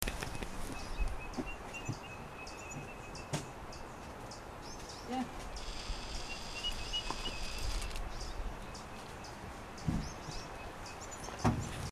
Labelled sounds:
Andean Siskin (Spinus spinescens)
- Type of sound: call
- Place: RNA El Dorado, Sierra de Santa Marta, Magdalena, Colombia
- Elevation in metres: 2200